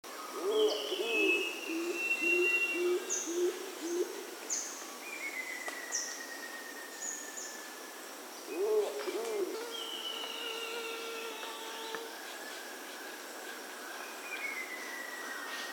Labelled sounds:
Wompoo Fruit Dove (Ptilinopus magnificus)
- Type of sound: song
- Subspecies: poliurus
- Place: Varirata National Park, Central Province, Papua New Guinea
- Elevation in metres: 850
- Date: 2016-09-05 11:31